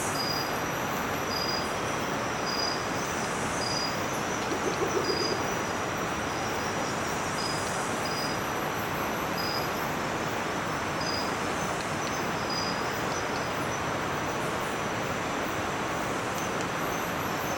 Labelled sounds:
Band-bellied Owl (Pulsatrix melanota)
- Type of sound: song